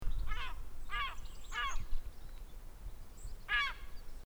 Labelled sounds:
Great Black-backed Gull (Larus marinus)
- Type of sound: flight call
- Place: Aberdaron, Gwynedd, Wales, United Kingdom
- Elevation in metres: 40
- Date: 2022-07-04 20:30